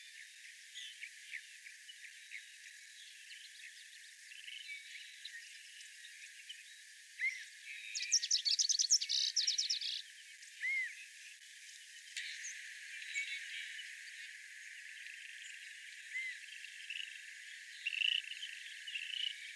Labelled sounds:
Rufous-crowned Sparrow (Aimophila ruficeps)
- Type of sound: song